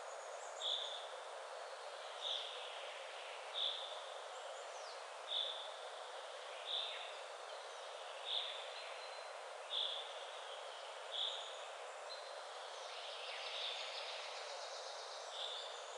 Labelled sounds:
Common Chaffinch (Fringilla coelebs)